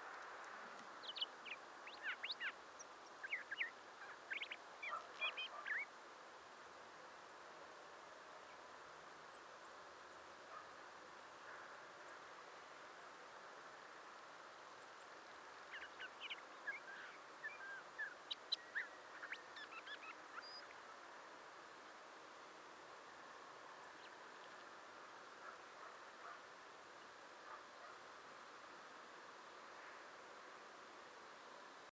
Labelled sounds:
Curve-billed Thrasher (Toxostoma curvirostre)